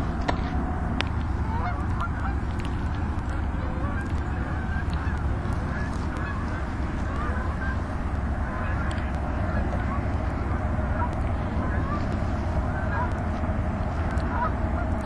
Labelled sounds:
Canada Goose (Branta canadensis)
- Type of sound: call